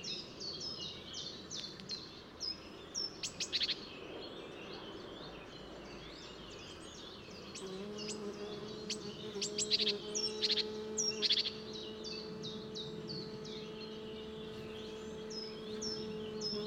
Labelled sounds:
Marsh Warbler (Acrocephalus palustris)
- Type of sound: song